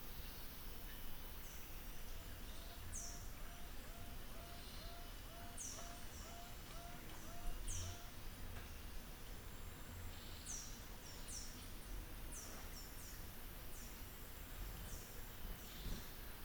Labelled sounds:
Slaty-tailed Trogon (Trogon massena)
- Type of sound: song